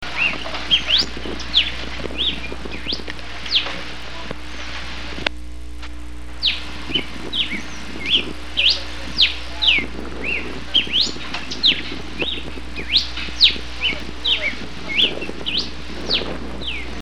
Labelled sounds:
Red-cowled Cardinal (Paroaria dominicana)
- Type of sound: song
- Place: Engenho Cachoeira Linda, Barreiros, Pernambuco, Brazil
- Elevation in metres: 50
- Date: 2003-10-19 13:30